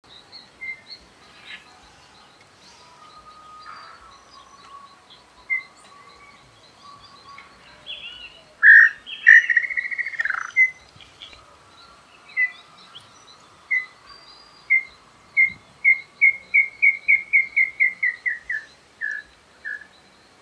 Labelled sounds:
Small-billed Tinamou (Crypturellus parvirostris)
- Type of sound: song
- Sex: female, male
- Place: Reserva do Setor Sítio de Recreio Caraíbas-Goiânia, Goiás, Brazil
- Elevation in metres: 750
- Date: 2018-11-12 17:57